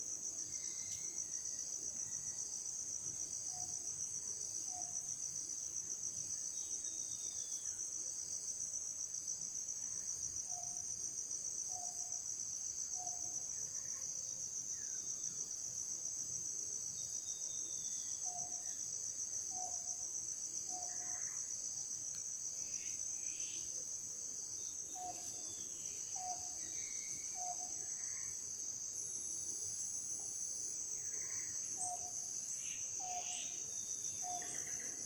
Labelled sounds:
Amazonian Antpitta (Hylopezus berlepschi)
- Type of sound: song
- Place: Parque Zoobotânico da Universidade Federal do Acre, Brazil
- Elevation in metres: 160
- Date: 2017-05-28 09:20